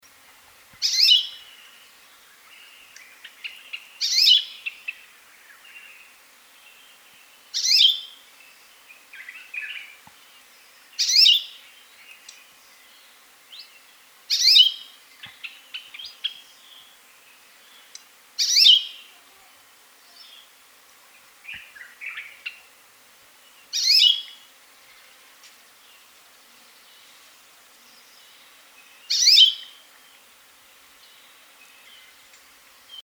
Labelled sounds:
Streaky Seedeater (Crithagra striolata)
- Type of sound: call
- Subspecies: striolata
- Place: Harenna Forest, Bale Mnts, Ethiopia
- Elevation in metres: 2400
- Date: 2015-12-16